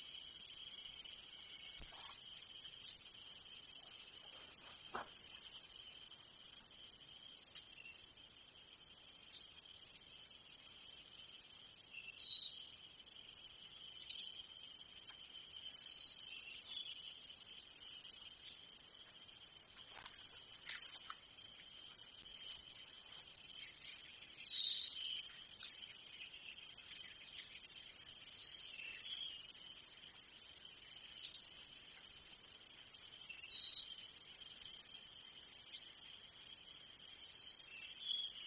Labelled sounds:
Grey-chested Jungle Flycatcher (Cyornis umbratilis)
- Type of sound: song